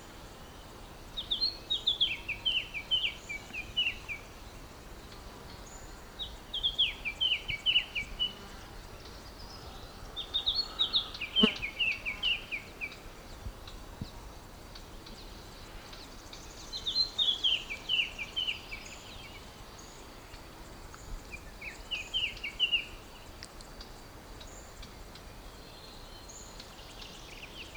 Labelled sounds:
White-browed Scrub Robin (Cercotrichas leucophrys)
- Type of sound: call